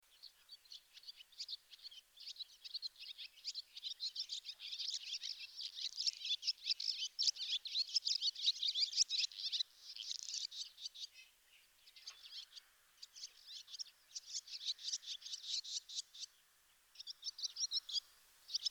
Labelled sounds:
Barn Swallow (Hirundo rustica)
- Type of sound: song
- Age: adult
- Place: 五四医院 (near Shanghai), Fengxian, Shang Hai Shi, China
- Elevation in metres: 10
- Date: 2018-03-18 14:00